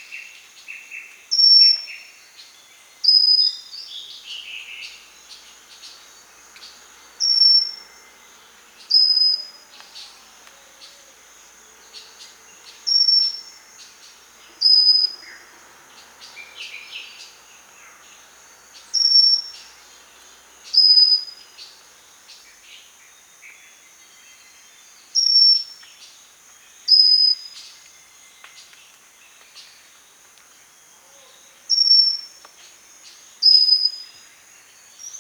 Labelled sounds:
Pygmy Cupwing (Pnoepyga pusilla)
- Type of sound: song